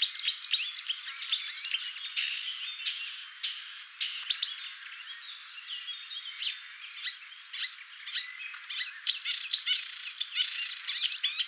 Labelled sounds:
Marsh Warbler (Acrocephalus palustris)
- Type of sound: song